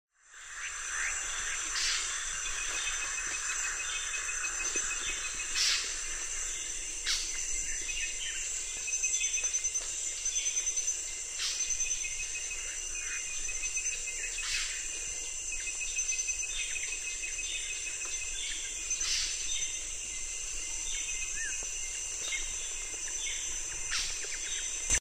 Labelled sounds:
Blue-billed Malimbe (Malimbus nitens)
- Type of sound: call
- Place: Ankasa NR, Ghana
- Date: 2022-03-25 07:00